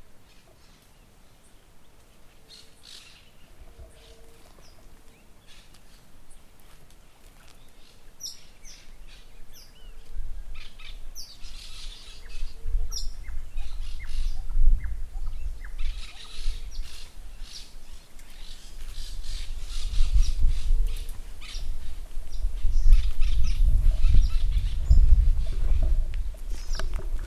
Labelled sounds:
Brown-throated Parakeet (Eupsittula pertinax)
- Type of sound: flight call